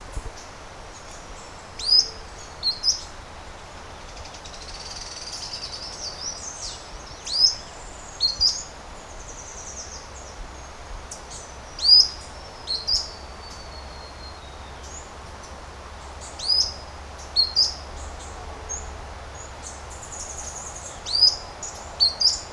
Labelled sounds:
Grey-bellied Spinetail (Synallaxis cinerascens)
- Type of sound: song
- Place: Paraje María Soledad, Dpto Gral Belgrano, Misiones, Argentina
- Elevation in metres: 340
- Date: 2014-07-26 09:00
- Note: Un individuo forrajeando en estrato bajo, borde de selva, en cercanías a un arroyo. El área se corresponde a la Selva Atlántica Interior, en Reserva Natural Mainumby, Paraje María Soledad, Km. 68, Dpto Gral Belgrano, Misiones